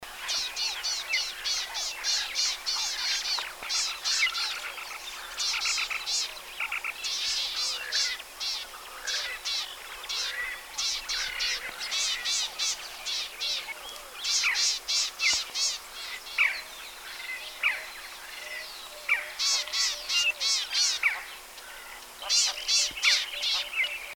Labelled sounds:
Eastern Violet-backed Sunbird (Anthreptes orientalis)
- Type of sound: call
- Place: Buffalo Springs NP, Kenya
- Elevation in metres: 900
- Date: 2018-11-16 07:30
- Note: [Heavily edited]